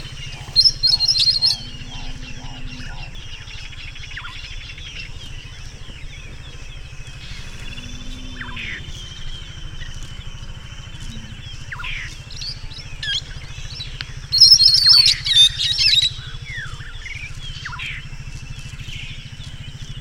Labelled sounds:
Meyer's Parrot (Poicephalus meyeri)
- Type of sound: call
- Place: Rwakobo, Nyabushozi, Kiruhura, Western Region, Uganda
- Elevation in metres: 1300
- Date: 2020-03-01 10:00